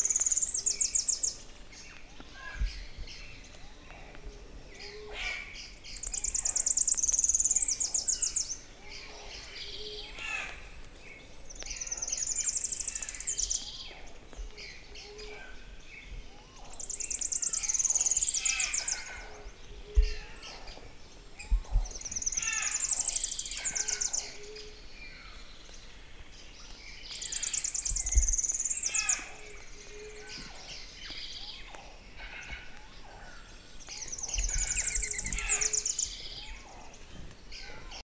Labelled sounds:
Tropical Parula (Setophaga pitiayumi)
- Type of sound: song